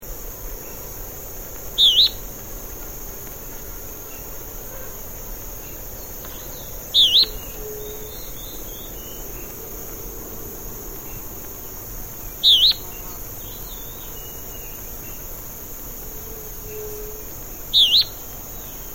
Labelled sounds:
Greenish Elaenia (Myiopagis viridicata)
- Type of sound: call
- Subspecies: viridicata
- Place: Botanical garden of Santa Cruz, Santa Cruz, Bolivia
- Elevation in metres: 350
- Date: 1994-02-26 9:00